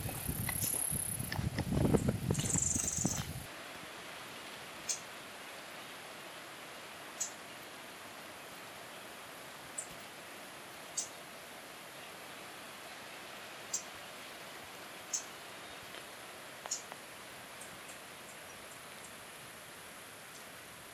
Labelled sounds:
Hooded Tanager (Nemosia pileata)
- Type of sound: call
- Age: adult
- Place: Porto Franco, Maranhão Ecopousada Brasil, Brazil
- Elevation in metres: 280
- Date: 2022-12-02 9:32
- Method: in the hand